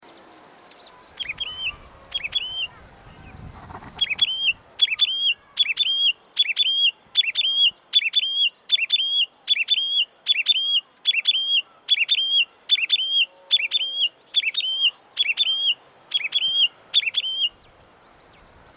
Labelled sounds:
Anteater Chat (Myrmecocichla aethiops)
- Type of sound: song
- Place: Kikuyu Highlands, Kenya
- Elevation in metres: 2260
- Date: 2014-11-10 10:00
- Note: Duetting pair from top of lantana bush. Both birds with wings drooped, head stretched upwards and tails cocked